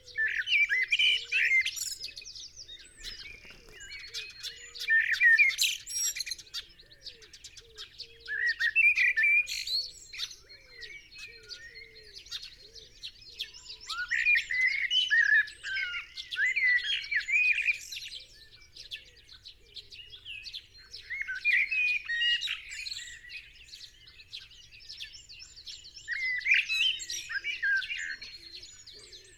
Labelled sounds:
Common Blackbird (Turdus merula)
- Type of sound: song